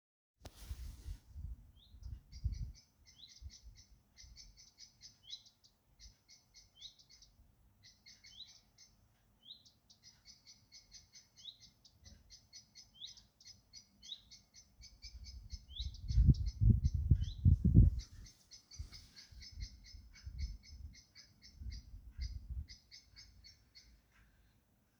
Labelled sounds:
Common Blackbird (Turdus merula)
- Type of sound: alarm call
- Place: Garden, Poland
- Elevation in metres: 143
- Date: 2022-04-28 17:00